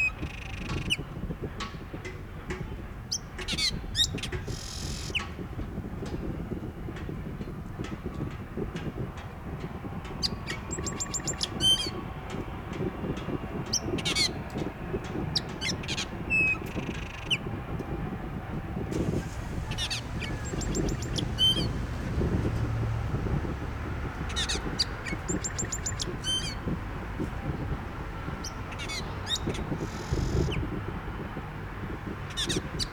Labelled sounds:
Austral Blackbird (Curaeus curaeus)
- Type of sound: song